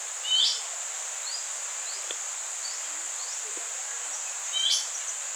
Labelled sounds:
Olive Bulbul (Iole viridescens)
- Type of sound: call
- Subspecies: viridescens
- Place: Kaeng Krachan National Park, Thailand
- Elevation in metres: 360
- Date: 2022-01-30 10:30